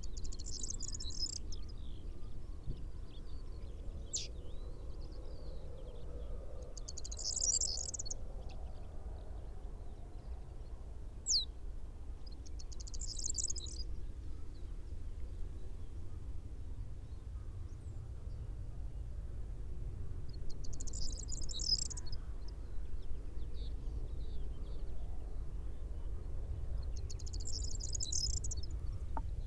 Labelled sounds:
Corn Bunting (Emberiza calandra)
- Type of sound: song